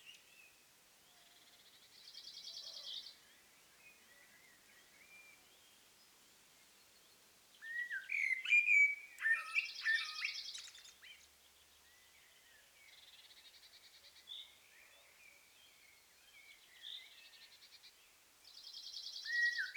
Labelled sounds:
Common Blackbird (Turdus merula)
- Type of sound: song